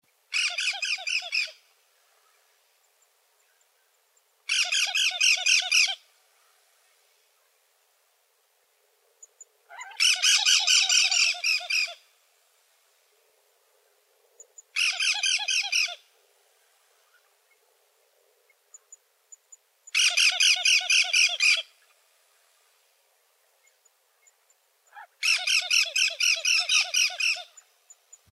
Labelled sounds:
Caatinga Parakeet (Eupsittula cactorum)
- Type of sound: song
- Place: Novo Horizonte, Ourolândia, Bahia, Brazil
- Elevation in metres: 600
- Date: 2015-05-29 17:30